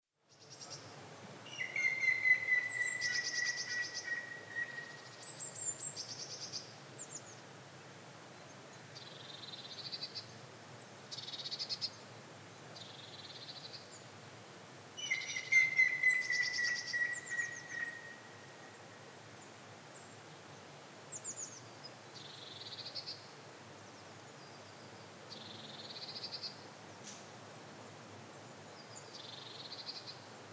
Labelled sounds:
Grey-headed Woodpecker (Picus canus)
- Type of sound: song
- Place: Gysinge area, Sweden
- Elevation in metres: 60
- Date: 2014-03-02 07:30